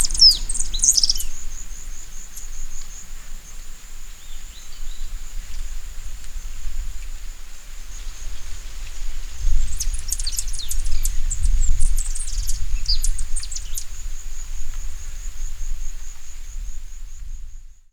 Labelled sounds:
Carpentarian Grasswren (Amytornis dorotheae)
- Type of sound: song
- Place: Gunpowder, Mount Isa City, Queensland, Australia
- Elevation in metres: 360
- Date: 2013-05-01 16:00
- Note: Running about in spinifex. Views never wonderful